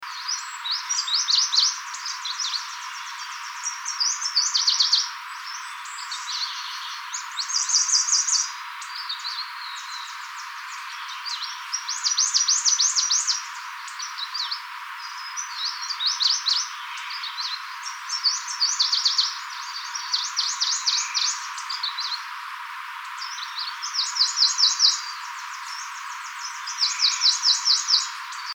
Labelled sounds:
Claudia's Leaf Warbler (Phylloscopus claudiae)
- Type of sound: call, song
- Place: Primeval Forest area, Jiuzhaigou National Park, Sichuan, China
- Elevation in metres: 2500
- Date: 2012-05-27 10:00
- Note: Noisy river in background - some low pitched noise has been filtered out on this cut